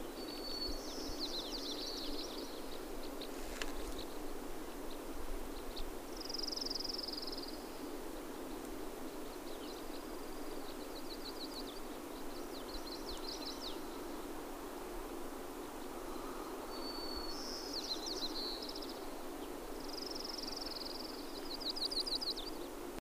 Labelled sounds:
Red Crossbill (Loxia curvirostra)
- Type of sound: flight call